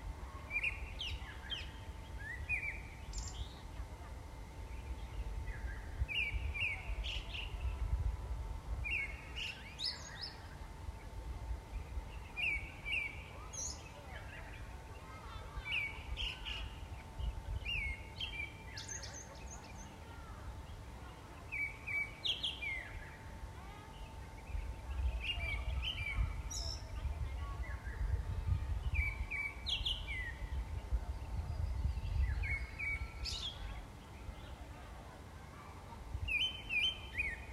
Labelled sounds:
Black-breasted Thrush (Turdus dissimilis)